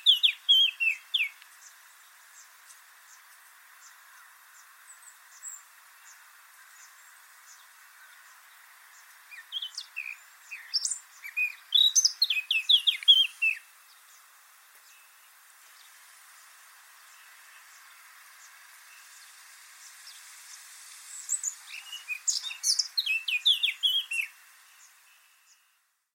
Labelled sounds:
Eurasian Blackcap (Sylvia atricapilla)
- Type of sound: song